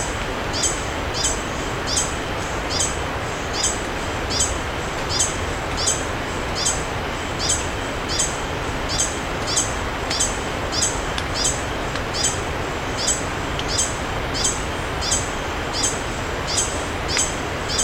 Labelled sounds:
Green Hermit (Phaethornis guy)